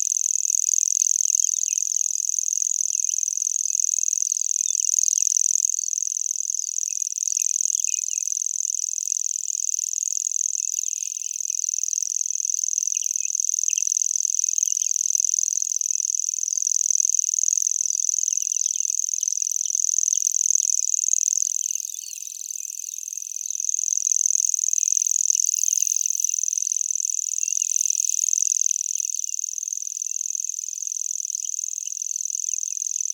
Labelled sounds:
Common Grasshopper Warbler (Locustella naevia)
- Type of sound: song